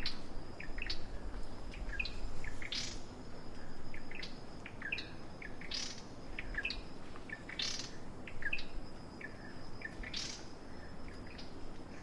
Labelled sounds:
Grey-breasted Wood Wren (Henicorhina leucophrys)
- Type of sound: call